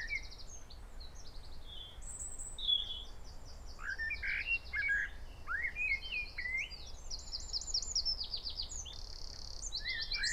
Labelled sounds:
Common Blackbird (Turdus merula)
- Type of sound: song